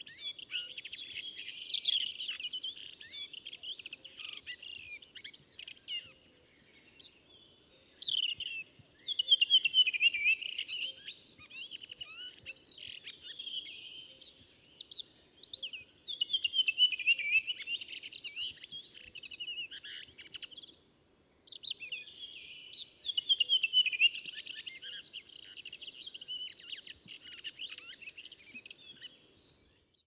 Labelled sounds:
Redwing (Turdus iliacus)
- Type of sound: song